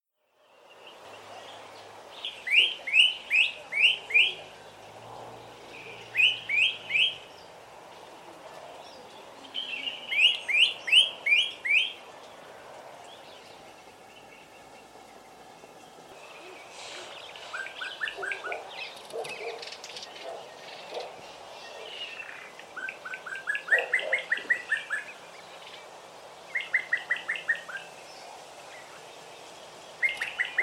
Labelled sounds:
Bokmakierie (Telophorus zeylonus)
- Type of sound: call, song
- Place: Langenhoven Park, Bloemfontein, Motheo, Free State, South Africa
- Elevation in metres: 1400
- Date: 2003-03-01 08:00